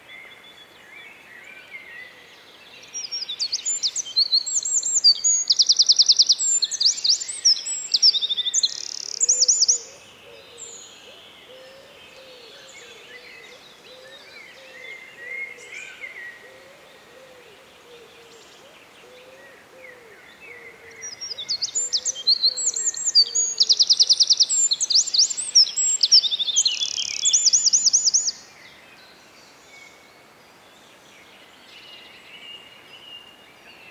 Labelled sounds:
Eurasian Wren (Troglodytes troglodytes)
- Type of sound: song